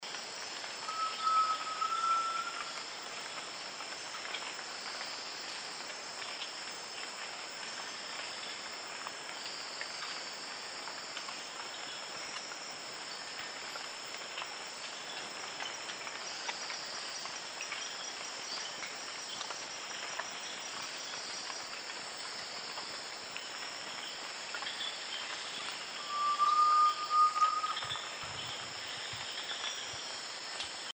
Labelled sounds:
Grey-legged Tinamou (Crypturellus duidae)
- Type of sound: song
- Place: Pueblo Nuevo, Mitú, Colombia
- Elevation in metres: 200
- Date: 2014-02-21